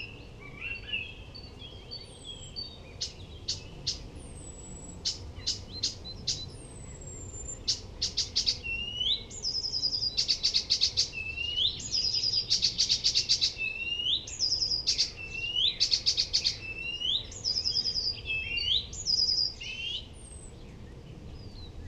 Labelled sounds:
Icterine Warbler (Hippolais icterina)
- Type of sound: song